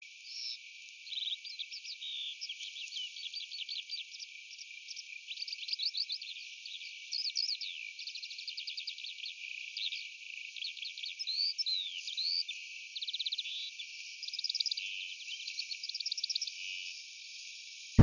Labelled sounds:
Eurasian Skylark (Alauda arvensis)
- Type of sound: song
- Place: Cheboksary, gorod Cheboksary, Chuvash Republic, Russian Federation
- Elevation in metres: 150
- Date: 2014-04-04 09:30